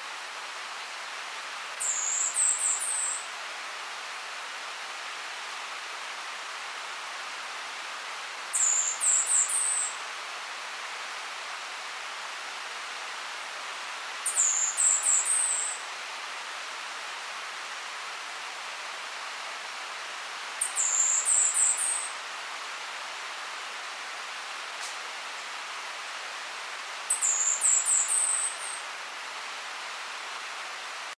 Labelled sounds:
Orange-billed Sparrow (Arremon aurantiirostris)
- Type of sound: song